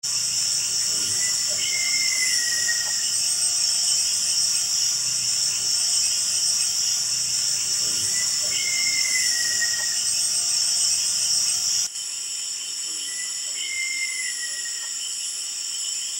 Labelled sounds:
Black-faced Antthrush (Formicarius analis)
- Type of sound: song
- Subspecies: zamorae
- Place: Sacha Lodge, Rio Napo, Orellana, Ecuador
- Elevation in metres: 150
- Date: 2005-09-02